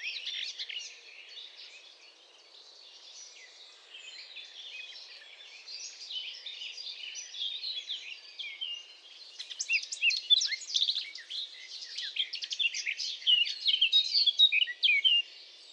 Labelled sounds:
Eurasian Blackcap (Sylvia atricapilla)